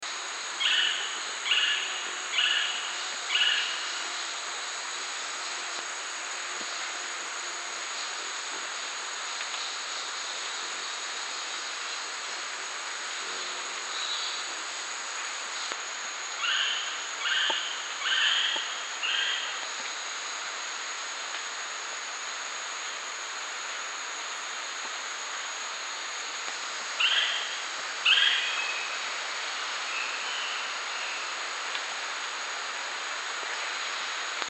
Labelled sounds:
Golden-naped Woodpecker (Melanerpes chrysauchen)
- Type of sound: song
- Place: Esquinas lodge, Piedras Blancas NP, Puntarenas, Costa Rica
- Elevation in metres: 260
- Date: 2016-12-12 09:08